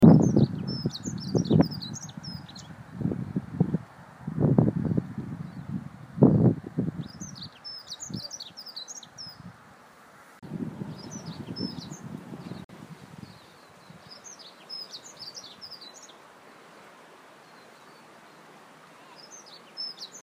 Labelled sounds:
Dunnock (Prunella modularis)
- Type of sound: song
- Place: Queenstown, Queenstown Lakes District, Otago, New Zealand
- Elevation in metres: 320
- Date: 2014-10-04 09:00